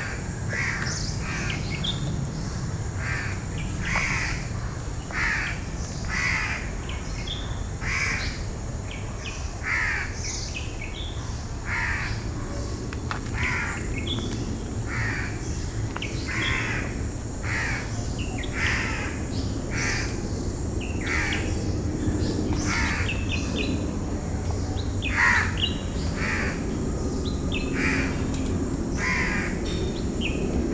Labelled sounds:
House Crow (Corvus splendens)
- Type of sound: call